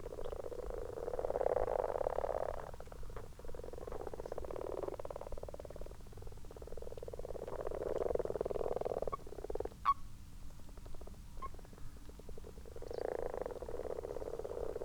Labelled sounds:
Common Frog (Rana temporaria)
- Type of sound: advertisement call